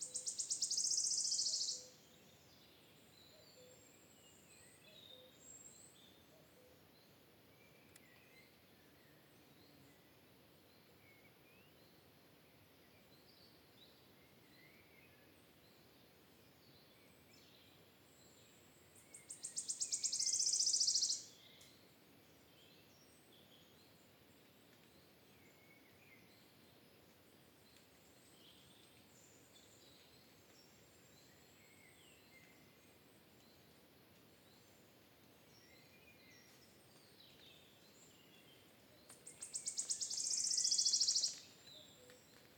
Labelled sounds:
Wood Warbler (Phylloscopus sibilatrix)
- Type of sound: song